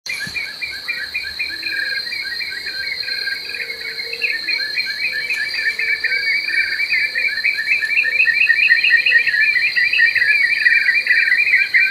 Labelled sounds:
Black-fronted Nunbird (Monasa nigrifrons)
- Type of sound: song
- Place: Nerópolis, Goiás-Fundação Paulo de Tarso, Brazil
- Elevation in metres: 850
- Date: 2018-05-12 8:13